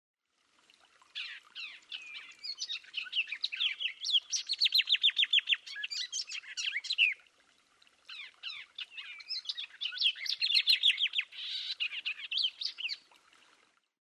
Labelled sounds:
House Wren (Troglodytes aedon)
- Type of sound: song
- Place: PNN Sumapáz, laguna de Chisacá, Colombia
- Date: 2021-11-26 06:30
- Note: Presumably this species. Quite surprisingly common in undisturbed paramo habitat